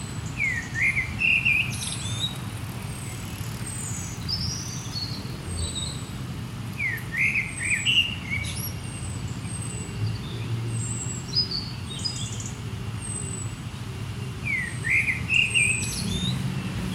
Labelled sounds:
Common Blackbird (Turdus merula)
- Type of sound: song
- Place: Dortmund, Germany
- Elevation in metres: 90
- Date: 2019-06-05 11:00
- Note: Habitat: urban. Recording normalized